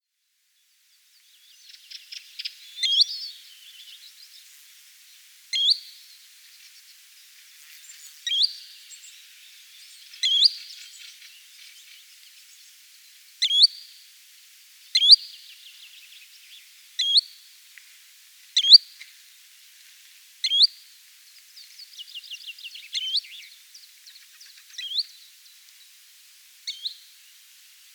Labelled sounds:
Green Sandpiper (Tringa ochropus)
- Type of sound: alarm call, flight call
- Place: Levanger, Nord-Trøndelag, Norway
- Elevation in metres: 100
- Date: 2015-07-06 06:00